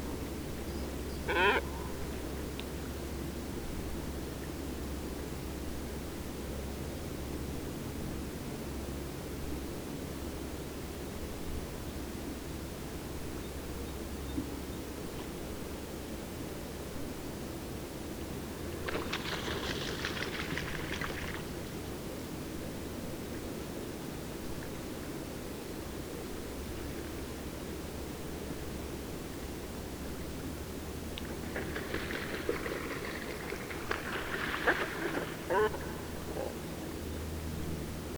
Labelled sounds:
Great Cormorant (Phalacrocorax carbo)
- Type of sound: call